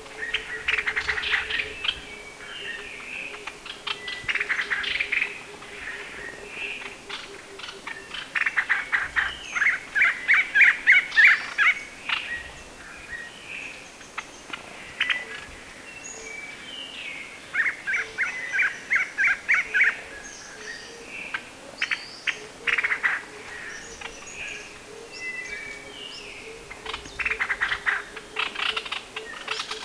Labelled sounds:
Placid Greenbul (Phyllastrephus placidus)